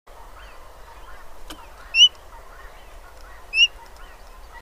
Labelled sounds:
Black-winged Kite (Elanus caeruleus)
- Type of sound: call, flight call
- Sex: female, male
- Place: espartinas, sevilla, andalucía, Spain
- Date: 2017-01-07